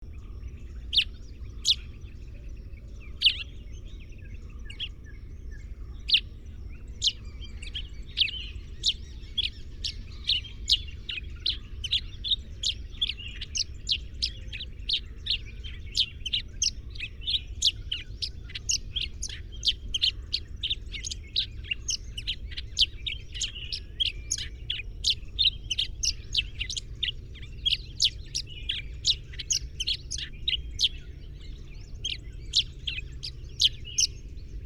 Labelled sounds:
Yellow-throated Sparrow (Gymnoris xanthocollis)
- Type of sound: call
- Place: Bardez (near Succorro), North Goa, Goa, India
- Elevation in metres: 20
- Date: 2009-02-07 09:00